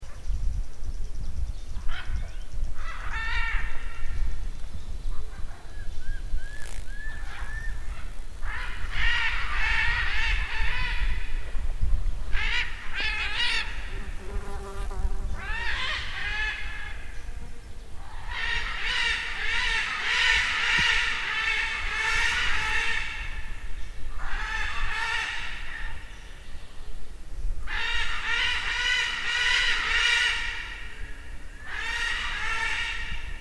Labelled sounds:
Military Macaw (Ara militaris)
- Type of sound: alarm call
- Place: Salvador Mazza, Argentina
- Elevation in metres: 600
- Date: 2013-01-23 11:00